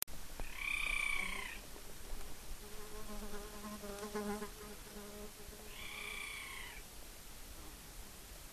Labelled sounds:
Pale-bellied Tapaculo (Scytalopus griseicollis)
- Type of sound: scold
- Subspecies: gilesi
- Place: Alto Cantagallos, San Vicente, Yariguies, Santander, 06°49’N, 73°22, Colombia
- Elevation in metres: 2400